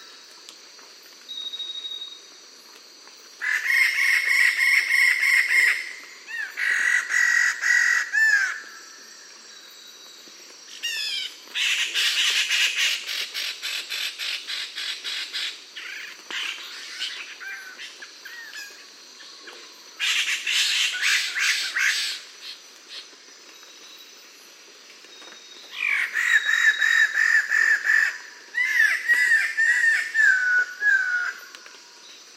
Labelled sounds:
Standardwing (Semioptera wallacii)
- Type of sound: song